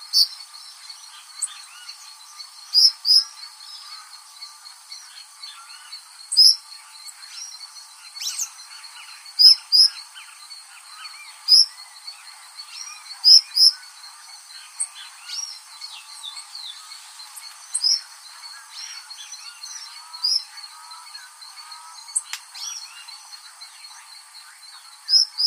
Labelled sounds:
Violaceous Euphonia (Euphonia violacea)
- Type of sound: call